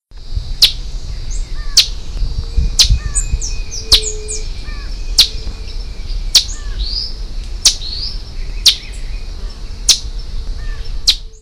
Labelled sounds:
Ruby-crowned Tanager (Tachyphonus coronatus)
- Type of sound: call
- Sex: male
- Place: Fazenda Ipanema, Iperó, São Paulo State, Brazil
- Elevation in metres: 700
- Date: 2005-11-04 09:00